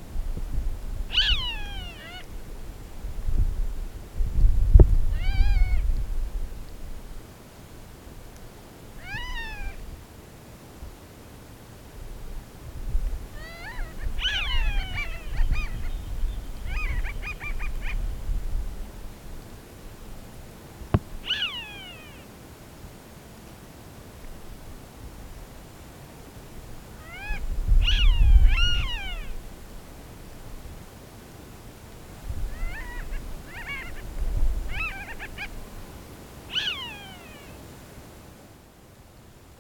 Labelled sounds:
Roadside Hawk (Rupornis magnirostris)